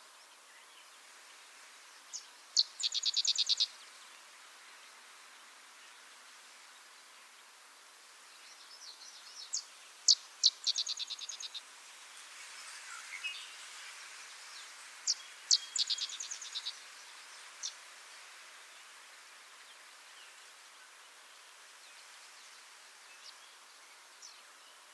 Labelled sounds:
Sedge Wren (Cistothorus stellaris)